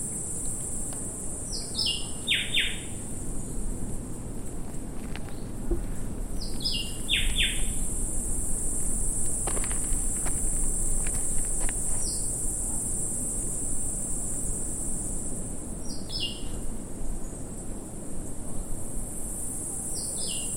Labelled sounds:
Buff-breasted Wren (Cantorchilus leucotis)
- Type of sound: call
- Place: Between el Cabo San Juan and Arrecifes, Tayrona National Park, Santa Marta, Magdalena, Colombia
- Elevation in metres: 100
- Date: 2017-01-06 17:30
- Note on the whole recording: A male was seen and heard on understory in forest interior of tropical lowland rain forest. Different individual from XC388387